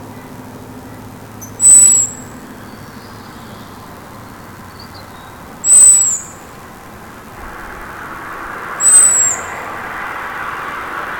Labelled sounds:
Common Blackbird (Turdus merula)
- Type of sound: flight call
- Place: Great Britain (near Highbridge), Somerset, England, United Kingdom
- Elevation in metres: 10
- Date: 2022-09-10 06:04
- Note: Not sure what to think on this one?